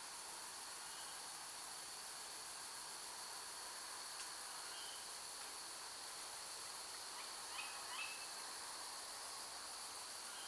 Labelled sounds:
Tawny Owl (Strix aluco)
- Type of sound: call